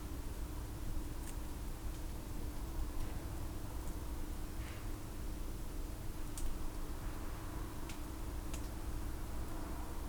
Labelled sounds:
Tawny Owl (Strix aluco)
- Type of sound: call